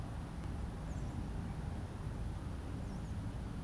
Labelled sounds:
Yellow-browed Warbler (Phylloscopus inornatus)
- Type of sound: call
- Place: Arnhem, Arnhem, Gelderland, Netherlands
- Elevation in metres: 10
- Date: 2015-10-04 10:15